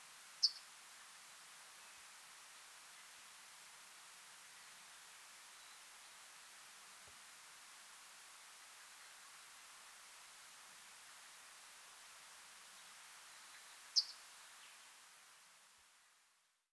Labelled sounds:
Yellowhammer (Emberiza citrinella)
- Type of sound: call